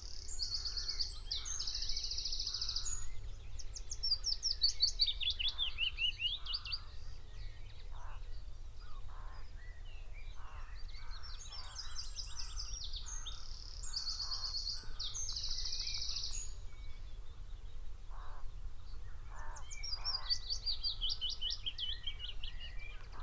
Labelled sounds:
Willow Warbler (Phylloscopus trochilus)
- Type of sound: song